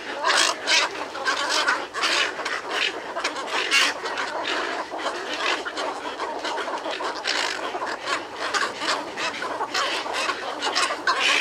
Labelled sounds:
Western Cattle Egret (Bubulcus ibis)